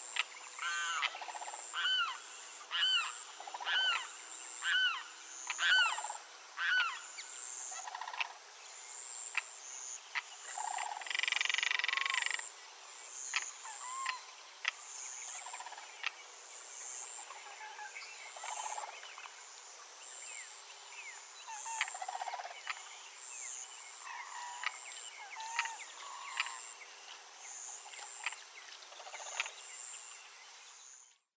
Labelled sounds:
Limpkin (Aramus guarauna)
- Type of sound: call